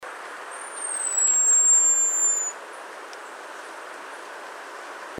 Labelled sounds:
Barred Fruiteater (Pipreola arcuata)
- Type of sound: dawn song, song
- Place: Wayqecha Research Station, Manu Road, Peru
- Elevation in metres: 2900
- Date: 2018-05-21 09:16